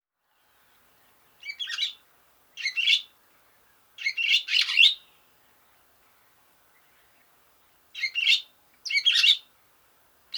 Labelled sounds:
Barn Swallow (Hirundo rustica)
- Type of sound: dawn song
- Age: adult
- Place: Patagonia, Santa Cruz County, Arizona, United States
- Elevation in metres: 1200
- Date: 2022-05-03 04:48
- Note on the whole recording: Barn Swallow singing from nesting area under building eaves pre-dawn